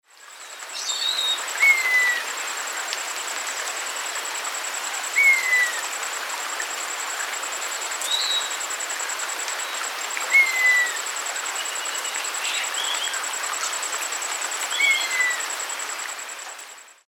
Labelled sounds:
Swainson's Flycatcher (Myiarchus swainsoni)
- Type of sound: begging call
- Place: Sucumbíos: "Sacha Lodge" n bank Río Napo, Ecuador
- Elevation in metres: 220
- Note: Moore et al. 2013: Bird Sounds of Ecuador DVD Misidentified as Short-crested Flycatcher on DVD Same as XC94594